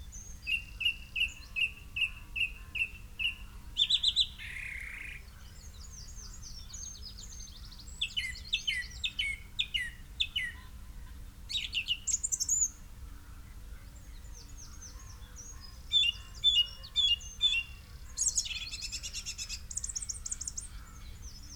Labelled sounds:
Song Thrush (Turdus philomelos)
- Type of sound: song